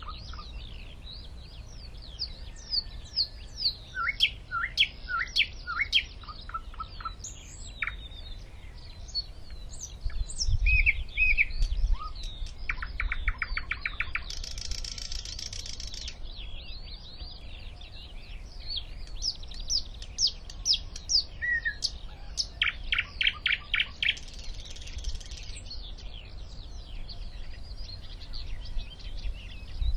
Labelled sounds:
Thrush Nightingale (Luscinia luscinia)
- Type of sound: song